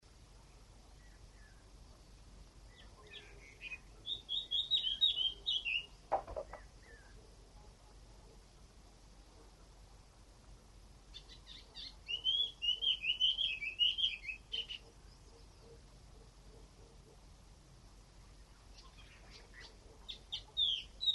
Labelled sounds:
Spiny Babbler (Turdoides nipalensis)
- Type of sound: song
- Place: Shanti Stupa, Pokhara, Nepal
- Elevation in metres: 1200
- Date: 2017-03-11 08:17